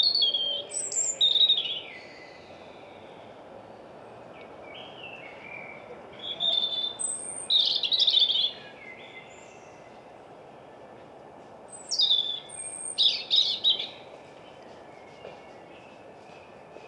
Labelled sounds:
European Robin (Erithacus rubecula)
- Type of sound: song